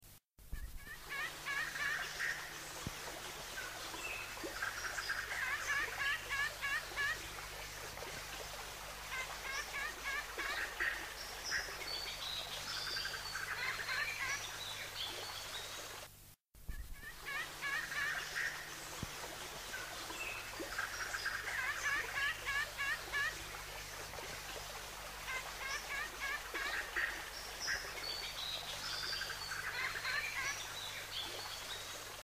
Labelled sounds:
Shelley's Greenbul (Arizelocichla masukuensis)
- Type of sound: call
- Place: Ndundulu, Udzungwa Mts, Iringa Region, Tanzania
- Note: Call notes repeated twice